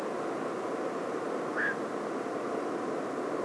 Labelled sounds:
Black-crowned Night Heron (Nycticorax nycticorax)
- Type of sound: nocturnal flight call
- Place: Soest, Arnsberg, Nordrhein-Westfalen, Germany
- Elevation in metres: 100
- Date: 2017-09-29 06:00
- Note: high pass filter at 1000 Hz, recorded with Sony PCM M10 + EM172 capsules + telinga parabolic dish